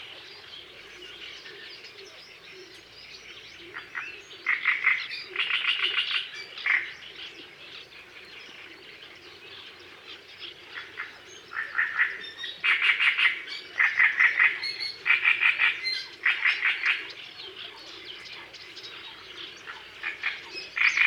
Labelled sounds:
Great Reed Warbler (Acrocephalus arundinaceus)
- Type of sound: song